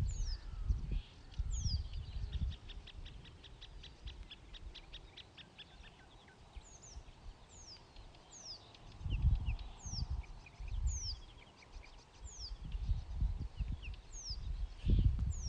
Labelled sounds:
Marsh Warbler (Acrocephalus palustris)
- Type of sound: song